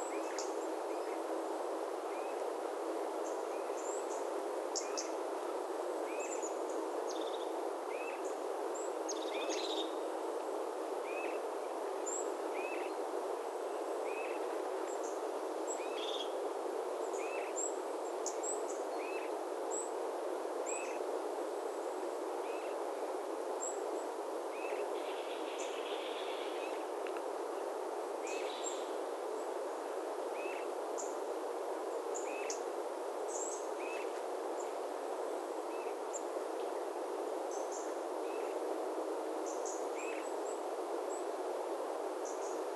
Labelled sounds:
Eurasian Bullfinch (Pyrrhula pyrrhula)
- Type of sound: begging call